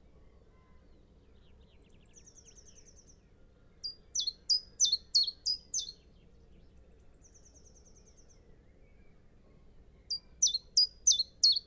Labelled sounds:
Common Chiffchaff (Phylloscopus collybita)
- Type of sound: song